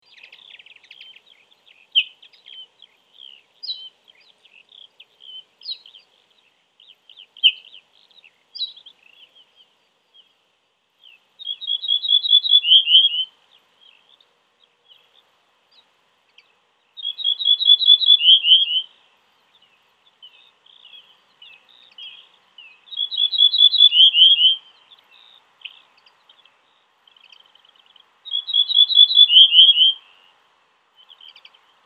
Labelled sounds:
Ortolan Bunting (Emberiza hortulana)
- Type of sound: Song
- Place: N Enköping, Uppland, Sweden
- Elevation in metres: 50
- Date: 2011-05-07 08:00
- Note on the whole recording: Singing from a quarry, typical local song type. Calls from the same bird heard in the beginning, Linnet calling in background